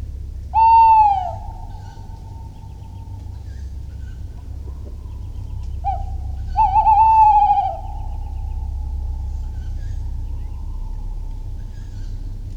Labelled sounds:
Tawny Owl (Strix aluco)